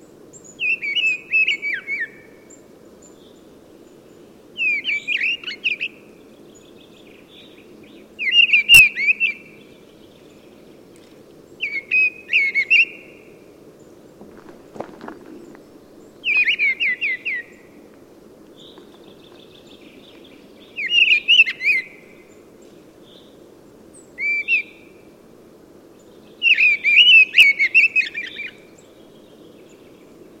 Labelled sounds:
Mistle Thrush (Turdus viscivorus)
- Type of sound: song